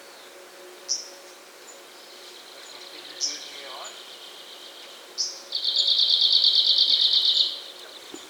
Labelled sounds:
Arctic Warbler (Phylloscopus borealis)
- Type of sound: call, song
- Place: Kabansk, Kabansky District, Buryatiya Republits, Russian Federation
- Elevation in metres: 460
- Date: 2019-06-21 05:00